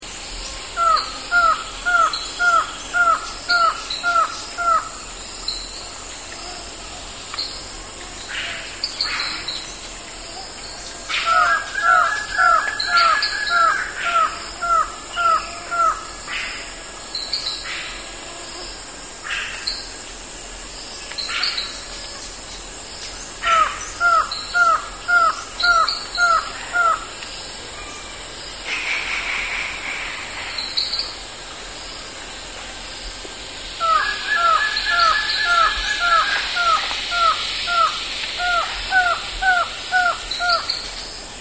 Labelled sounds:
White-shouldered Antshrike (Thamnophilus aethiops)
- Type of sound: song
- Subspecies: kapouni
- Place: Bolivia Sajta, Cochabamba, Bolivia
- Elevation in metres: 250
- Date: 1994-11-30 10:30